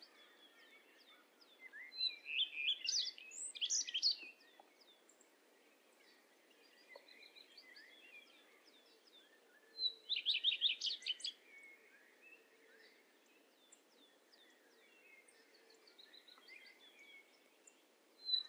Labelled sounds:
Common Redstart (Phoenicurus phoenicurus)
- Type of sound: song
- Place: Oder-Spree (near Spreenhagen), Brandenburg, Germany
- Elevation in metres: 40
- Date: 2020-04-12 05:58